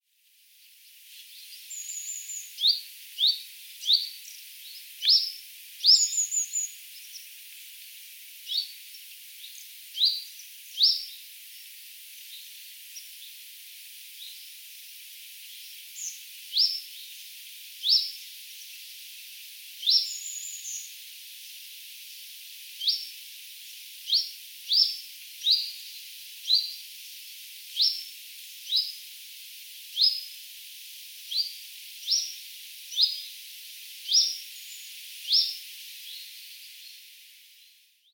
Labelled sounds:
Common Chiffchaff (Phylloscopus collybita)
- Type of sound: call
- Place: Eriskircher Ried FN, Bodenseekreis, Friedrichshafen, Baden-Württemberg, Germany
- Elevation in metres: 400
- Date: 2016-10-07 09:00